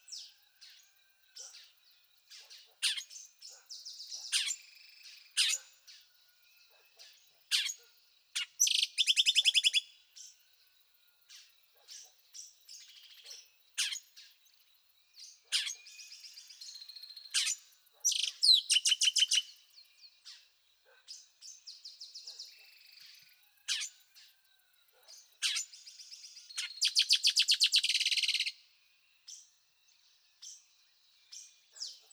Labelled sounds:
White-throated Towhee (Melozone albicollis)
- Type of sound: dawn song